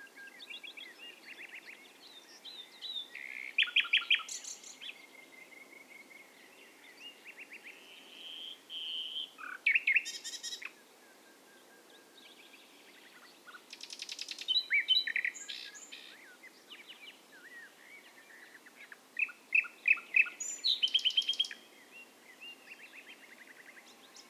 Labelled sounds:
Common Nightingale (Luscinia megarhynchos)
- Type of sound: song